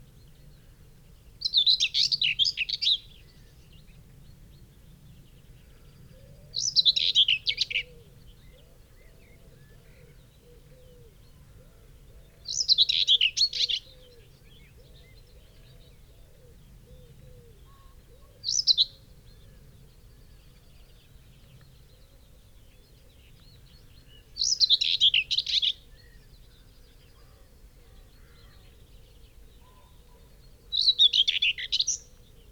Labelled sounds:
Common Whitethroat (Curruca communis)
- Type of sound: song
- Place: Ryedale District (near Helperthorpe), North Yorkshire, England, United Kingdom
- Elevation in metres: 80
- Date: 2014-07-02 05:15